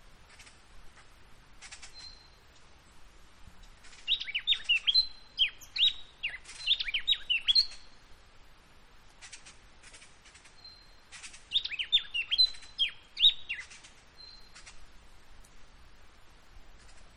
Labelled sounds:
Grey-breasted Wood Wren (Henicorhina leucophrys)
- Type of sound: song